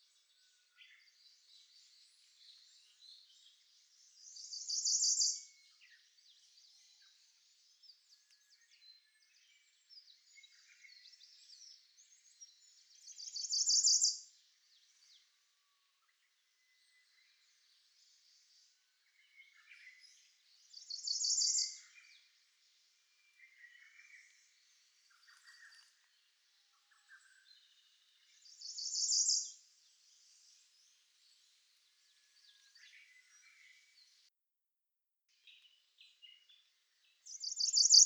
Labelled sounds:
Ijima's Leaf Warbler (Phylloscopus ijimae)
- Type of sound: song